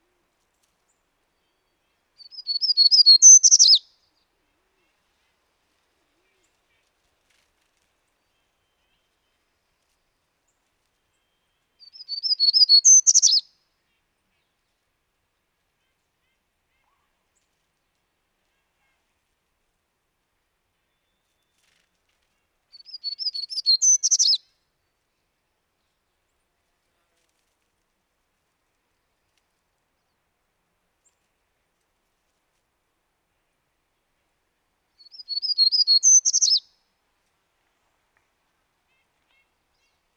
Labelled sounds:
Hermit Warbler (Setophaga occidentalis)
- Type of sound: song